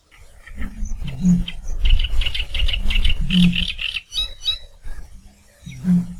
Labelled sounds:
Eurasian Bittern (Botaurus stellaris)
- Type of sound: song
- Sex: male
- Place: Fontanetto Po, Province of Vercelli, Piedmont, Italy
- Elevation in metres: 150
- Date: 2013-05-14 11:30
- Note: Also Acrocephalus arundinaceus